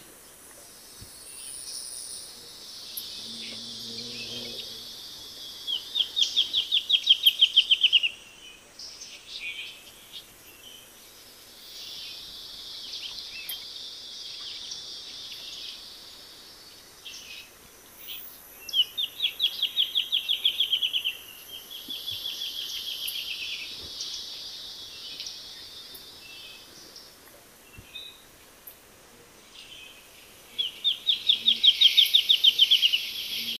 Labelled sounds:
Moustached Antwren (Myrmotherula ignota)
- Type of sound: song